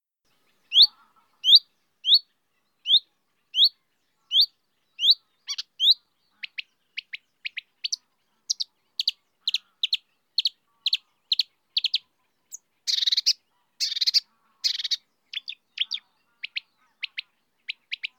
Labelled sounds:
Marsh Warbler (Acrocephalus palustris)
- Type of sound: song
- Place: Hjälstaviken, Enköping, Sweden
- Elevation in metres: 0
- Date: 2016-06-16 03:24
- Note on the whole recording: Lazy singing from a bird hidden in a low bush in the reed